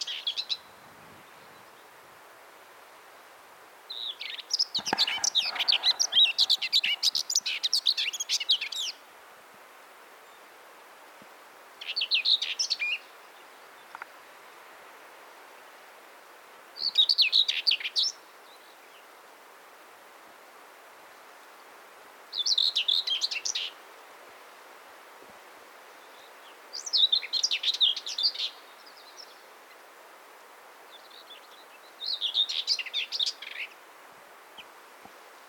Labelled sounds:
Common Whitethroat (Curruca communis)
- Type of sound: song